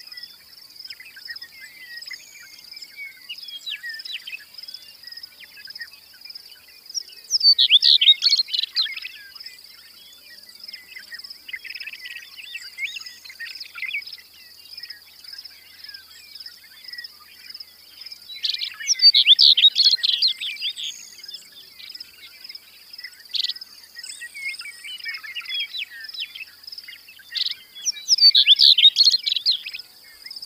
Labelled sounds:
Chestnut-collared Longspur (Calcarius ornatus)